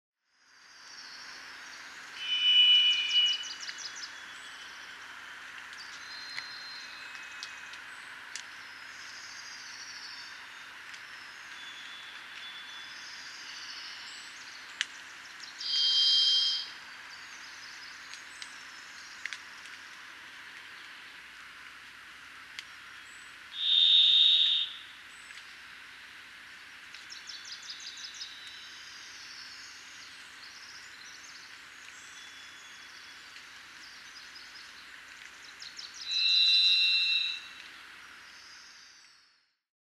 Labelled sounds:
Varied Thrush (Ixoreus naevius)
- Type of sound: song
- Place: Seward, Kenai Peninsula Borough, Alaska, United States
- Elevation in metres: 20
- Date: 2016-06-04 06:00